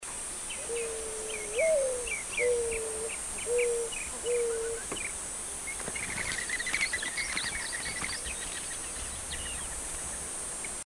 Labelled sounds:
Mourning Dove (Zenaida macroura)
- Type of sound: song
- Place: Kerr Wildlife Management Area, Kerr County, Texas, United States
- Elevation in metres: 650
- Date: 2013-06-28 13:30